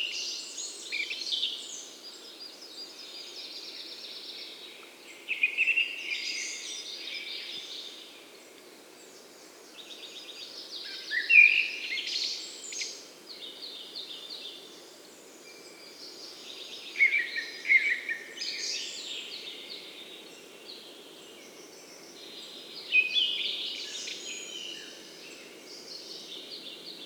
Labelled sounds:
Song Thrush (Turdus philomelos)
- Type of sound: song